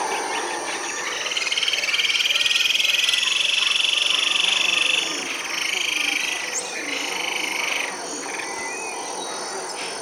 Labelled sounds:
White-eared Jacamar (Galbalcyrhynchus leucotis)
- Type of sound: song
- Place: Uarini, State of Amazonas, Brazil
- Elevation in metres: 40
- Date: 2018-04-05 07:00